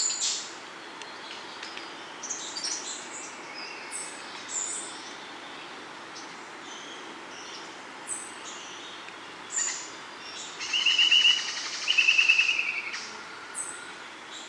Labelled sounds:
Rufous-backed Antvireo (Dysithamnus xanthopterus)
- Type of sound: song